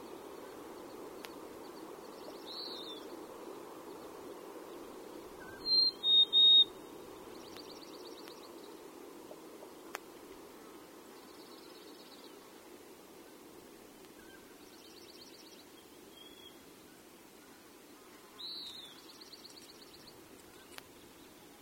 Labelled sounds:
Mountain Chickadee (Poecile gambeli)
- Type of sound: song